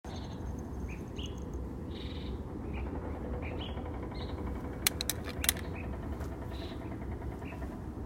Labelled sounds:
Chestnut Bulbul (Hemixos castanonotus)
- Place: Hong Kong, Southern District, Hong Kong Island, China
- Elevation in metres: 240
- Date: 2021-12-01 15:00
- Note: Audio not edited. Recorded at secondary woodland